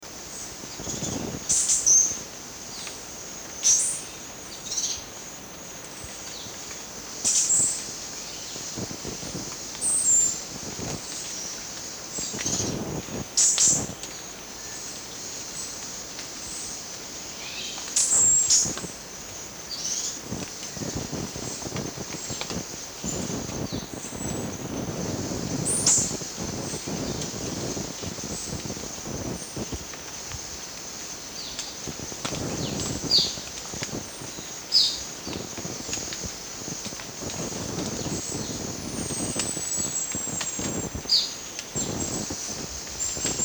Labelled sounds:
Makira Thrush (Zoothera margaretae)
- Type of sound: song
- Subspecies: margaretae
- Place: Hauta, Makira, Solomon Islands
- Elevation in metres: 500